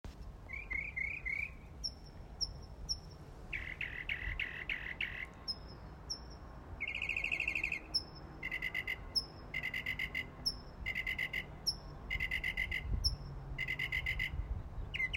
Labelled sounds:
Northern Mockingbird (Mimus polyglottos)
- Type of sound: imitation, song, mimicry/imitation
- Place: Laguna Niguel, Orange County, California, United States
- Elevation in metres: 220
- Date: 2021-05-31 11:30